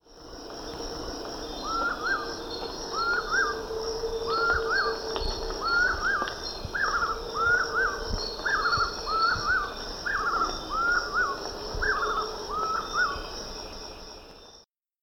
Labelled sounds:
Collared Puffbird (Bucco capensis)
- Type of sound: song
- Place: BDFFP, Amazonas state, Brazil
- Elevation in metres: 110